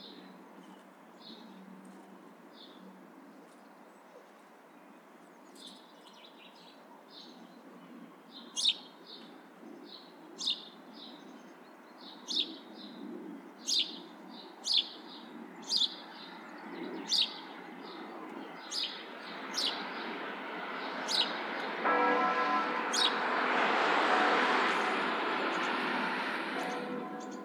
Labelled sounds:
House Sparrow (Passer domesticus)
- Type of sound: call